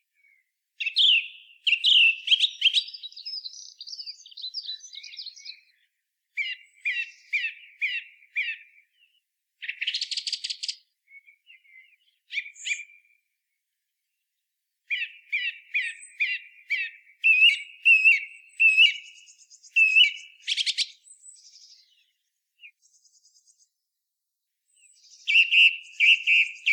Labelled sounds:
Song Thrush (Turdus philomelos)
- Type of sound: song